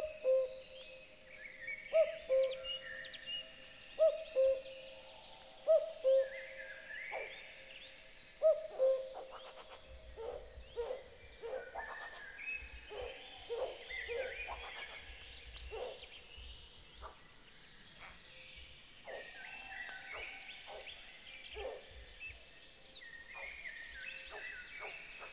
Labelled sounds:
Common Cuckoo (Cuculus canorus)